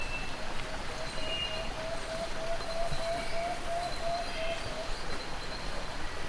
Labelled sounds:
Plain-backed Antpitta (Grallaria haplonota)
- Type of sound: song
- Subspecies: chaplinae
- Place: Puerto Minero, Cordillera del Cóndor (Zamora Chinchipe), Ecuador
- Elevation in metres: 1400
- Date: 2020-01-30 06:57